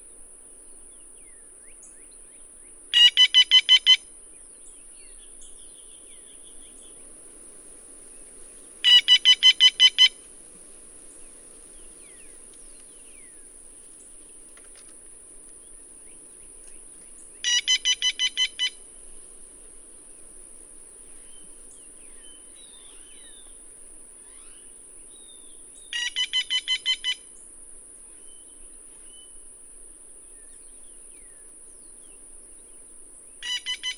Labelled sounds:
Green Jay (Cyanocorax luxuosus)
- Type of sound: call